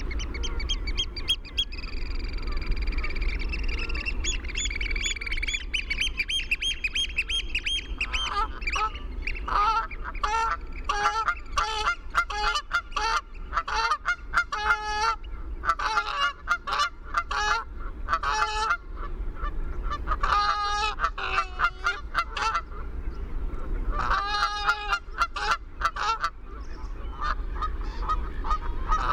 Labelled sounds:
Canada Goose (Branta canadensis)
- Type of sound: call